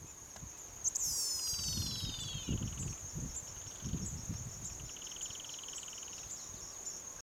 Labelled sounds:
Yellowish Pipit (Anthus lutescens)
- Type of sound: flight call, song
- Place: São João da Barra, Rio de Janeiro, Brazil
- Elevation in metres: 0
- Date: 2013-09-17 17:30